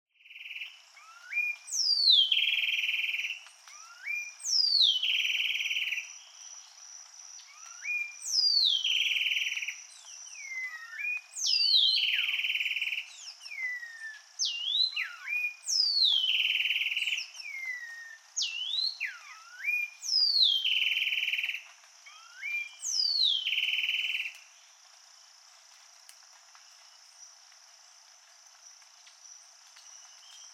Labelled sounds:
Coraya Wren (Pheugopedius coraya)
- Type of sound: song
- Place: Montagne plomb - Petit saut, French Guiana
- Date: 2010-06-19 06:25